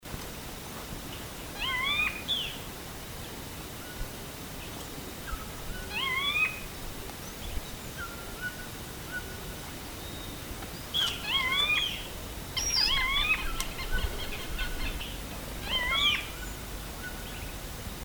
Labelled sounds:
Spectacled Thrush (Turdus nudigenis)
- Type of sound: song
- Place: Puerto Lopez, Meta, Colombia
- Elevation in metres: 170
- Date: 2013-03-06 14:30